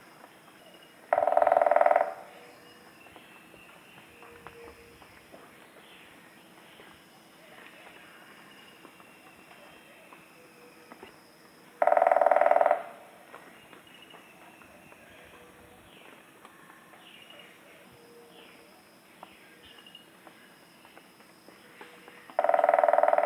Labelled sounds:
Chestnut Woodpecker (Celeus elegans)